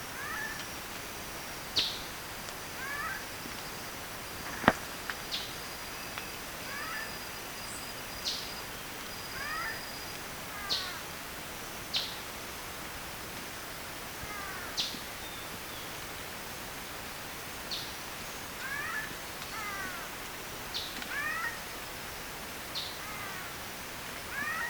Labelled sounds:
Variable Antshrike (Thamnophilus caerulescens)
- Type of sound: call